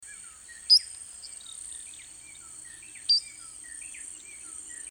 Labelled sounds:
Three-banded Plover (Charadrius tricollaris)
- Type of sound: call
- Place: Kamfinsa Area, Copperbelt Province, Zambia
- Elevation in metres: 1200
- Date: 2023-11-05